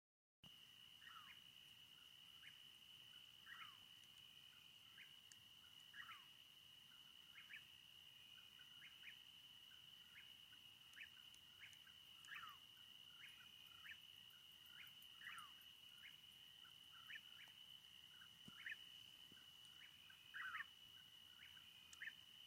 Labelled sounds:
Mexican Whip-poor-will (Antrostomus arizonae)
- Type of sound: call, dawn song, duet, nocturnal flight call, song
- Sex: male
- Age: adult
- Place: Tiamba, Uruapan Municipality, Michoacán, Mexico
- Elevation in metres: 2100
- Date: 2021-04-26 20:36